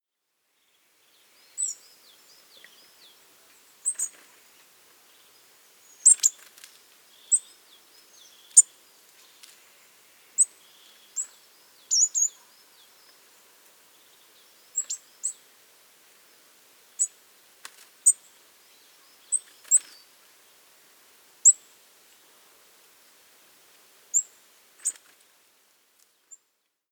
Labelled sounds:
Coal Tit (Periparus ater)
- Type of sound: call
- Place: Serrada di Folgaria, Trento, Trentino-Alto Adige, Italy
- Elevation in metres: 1300
- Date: 2017-08-12 07:30